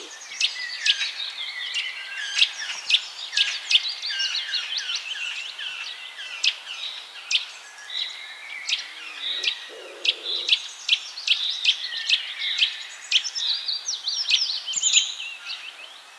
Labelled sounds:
Eurasian Nuthatch (Sitta europaea)
- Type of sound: call
- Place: Falsterbo, Fyrvägen-midt, Sweden
- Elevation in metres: 8
- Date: 2011-05-26 05:32